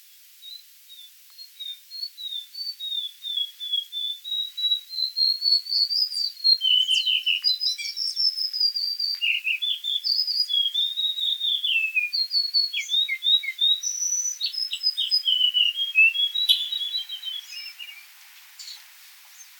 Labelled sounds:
White-browed Shortwing (Brachypteryx montana)
- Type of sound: call, song
- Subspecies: mindanensis
- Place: Mt Apo, above Kidapawan City, Cotabato, Region XII, Philippines
- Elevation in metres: 1300
- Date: 2017-10-03 15:00
- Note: HiPass>2kHz, Ampli +15db, NR -8db